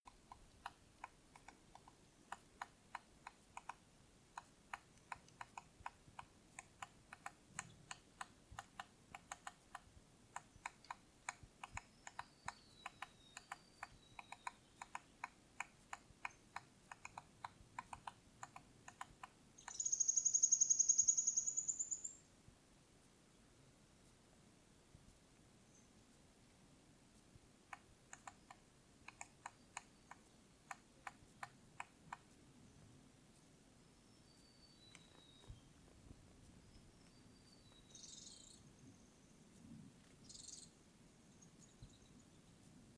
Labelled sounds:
Mottled Piculet (Picumnus nebulosus)
- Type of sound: call, drumming
- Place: São Francisco de Paula, Rio Grande do Sul, Brazil
- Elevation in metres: 850
- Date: 2018-08-03 09:30